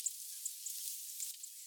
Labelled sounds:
Black-faced Bunting (Emberiza spodocephala)
- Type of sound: flight call
- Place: Arrondissement de Brest (near Ushant), Finistere, Brittany, France
- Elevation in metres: 20
- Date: 2022-10-22 14:00
- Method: in the hand